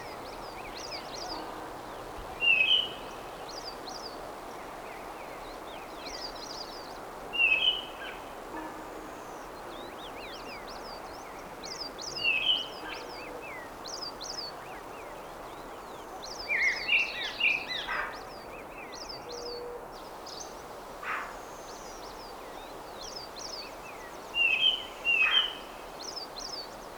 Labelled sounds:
Kessler's Thrush (Turdus kessleri)
- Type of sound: song